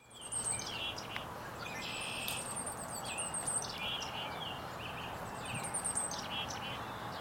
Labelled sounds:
Black-capped Chickadee (Poecile atricapillus)
- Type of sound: call
- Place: Peterborough, Peterborough County, Ontario, Canada
- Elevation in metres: 220
- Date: 2015-04-18 07:00
- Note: My notes are limited for this recording. Don't think I have this Chickadee call on record yet so adding it to collection